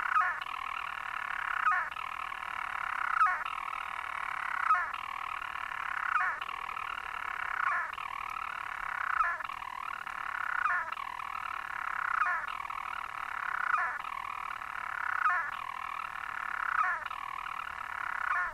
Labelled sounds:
European Storm Petrel (Hydrobates pelagicus)
- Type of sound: song